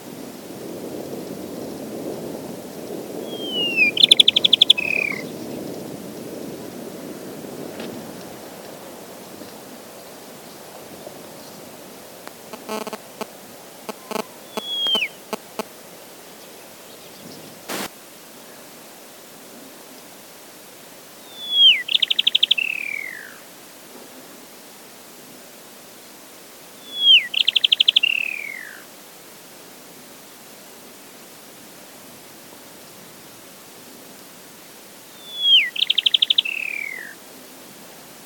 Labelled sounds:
African Rock Pipit (Anthus crenatus)
- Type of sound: song